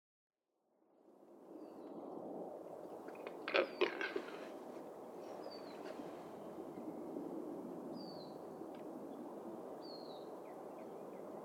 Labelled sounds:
Western Capercaillie (Tetrao urogallus)
- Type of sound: call, sounds from lekking
- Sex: male
- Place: Stange, Hedmark, Norway
- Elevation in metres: 150
- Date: 2016-05-11 09:30